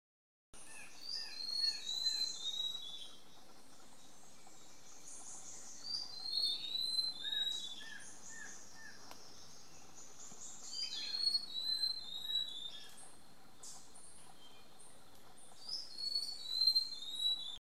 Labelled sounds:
Dusky Leaftosser (Sclerurus obscurior)
- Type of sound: song
- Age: adult
- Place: Chicoral, La Cumbre, Valle del Cauca, Colombia
- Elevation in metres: 1950
- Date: 2019-10-19 11:00